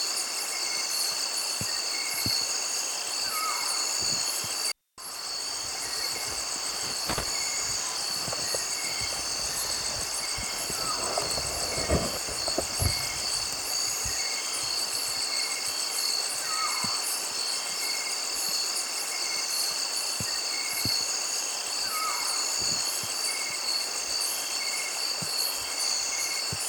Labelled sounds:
Romblon Hawk-Owl (Ninox spilonotus)